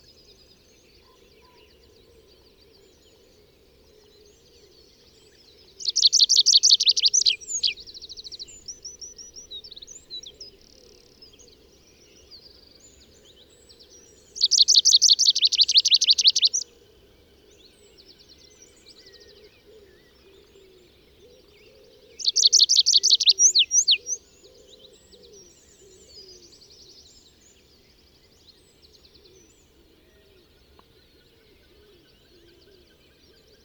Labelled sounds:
Tree Pipit (Anthus trivialis)
- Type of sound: song